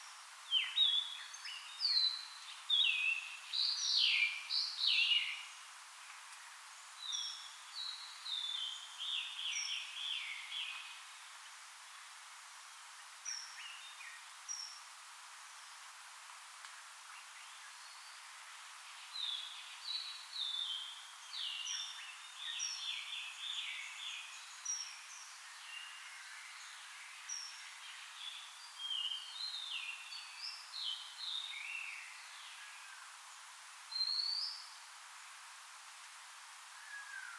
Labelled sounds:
Spot-throat (Modulatrix stictigula)
- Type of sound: song
- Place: Dibililo camp, Mafwemiro forest, Mpwapwa, Dodoma Region, Tanzania
- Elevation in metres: 1972
- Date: 2019-06-11 06:30